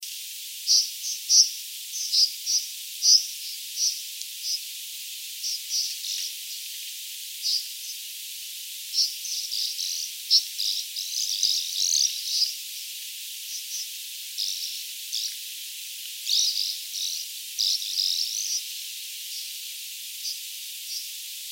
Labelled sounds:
Pale-footed Swallow (Orochelidon flavipes)
- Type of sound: call
- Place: Bosque Siberia, Santa Cruz, Bolivia
- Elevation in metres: 2600
- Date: 2015-05-05 08:00